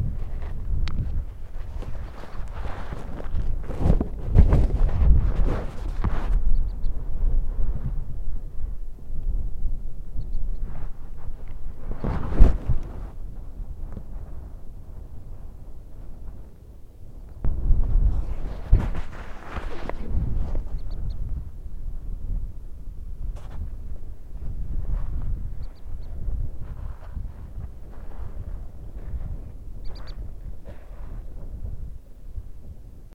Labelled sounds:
Common Miner (Geositta cunicularia)
- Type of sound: Alarm call